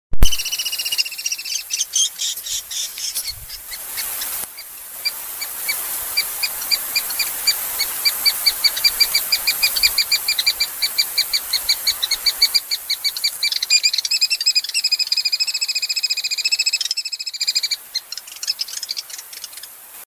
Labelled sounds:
Des Murs's Wiretail (Sylviorthorhynchus desmurii)
- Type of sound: call
- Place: Lago Budi, IX Región, Chile
- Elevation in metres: 50
- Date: 2008-02-21 12:45
- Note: Chilean name: Colilarga